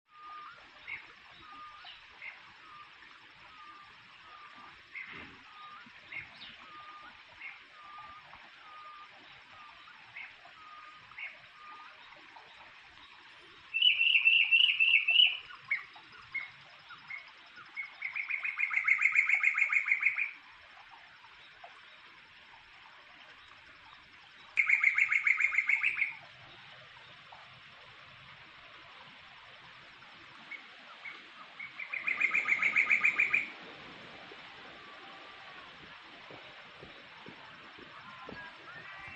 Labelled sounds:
Rüppell's Robin-Chat (Cossypha semirufa)
- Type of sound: imitation, song, mimicry/imitation
- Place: Mandegee farm, oloitoktok, Kenya
- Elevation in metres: 1500
- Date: 2020-10-27 10:10